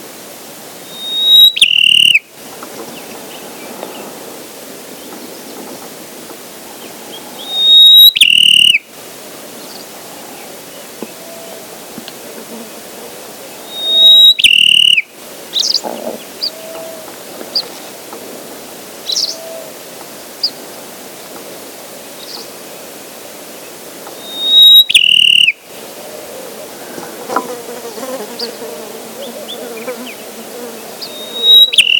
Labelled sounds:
African Rock Pipit (Anthus crenatus)
- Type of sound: song